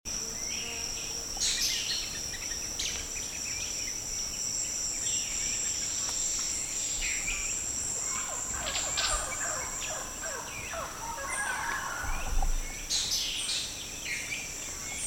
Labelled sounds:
Golden-headed Manakin (Ceratopipra erythrocephala)
- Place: PNN Chiribiquete, cunaré- Amú, Colombia
- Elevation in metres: 350
- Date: 2001-01-02